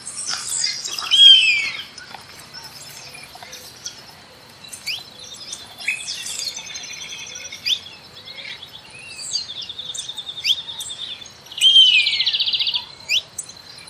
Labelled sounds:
Grey-lined Hawk (Buteo nitidus)
- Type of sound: call
- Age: adult
- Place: Reserva do Setor Sítio de Recreio Caraíbas-Goiânia, Goiás, Brazil
- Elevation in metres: 750
- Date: 2022-02-25 6:36